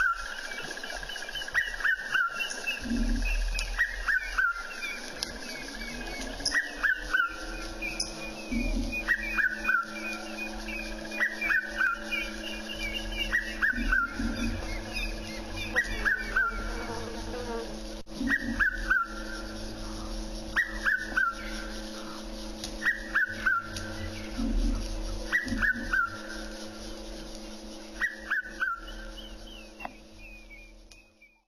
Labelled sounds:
Red-chested Cuckoo (Cuculus solitarius)
- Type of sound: call